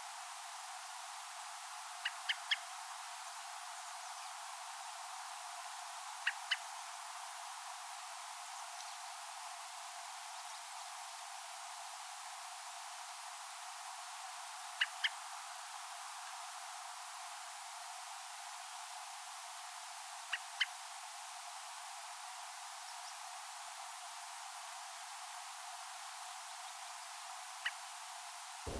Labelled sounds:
Black-throated Thrush (Turdus atrogularis)
- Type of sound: call